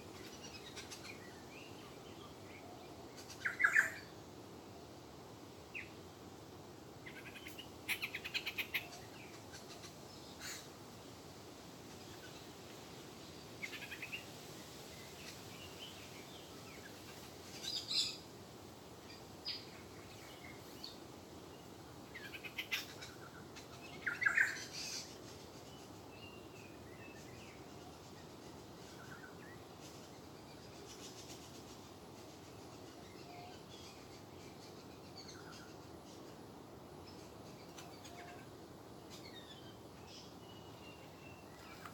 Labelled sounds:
Spangled Drongo (Dicrurus bracteatus)